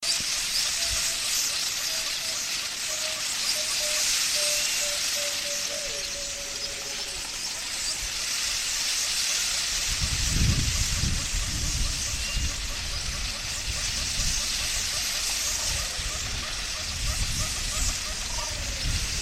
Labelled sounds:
Chestnut Weaver (Ploceus rubiginosus)
- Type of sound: song
- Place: Buffalo Springs and Samburu Reserves, Isiolo, Kenya
- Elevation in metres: 850
- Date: 2015-04-04 11:00
- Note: Same flock as previous recording